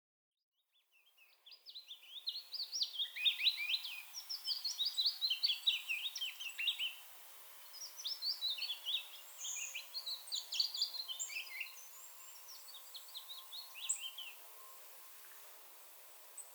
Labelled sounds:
Willow Warbler (Phylloscopus trochilus)
- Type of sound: song
- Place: Nes, Ringsaker, County of Hedmark, Norway
- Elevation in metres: 260
- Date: 2013-08-22 08:30